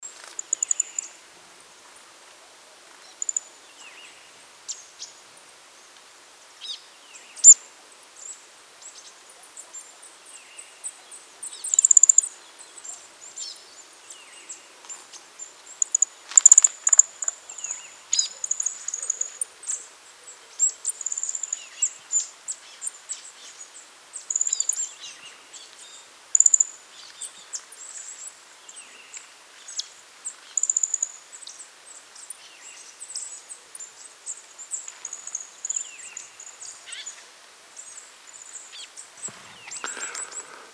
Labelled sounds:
White-throated Redstart (Phoenicurus schisticeps)
- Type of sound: call
- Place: Chele La, Haa, Bhutan
- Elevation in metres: 3800
- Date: 2019-11-18 07:07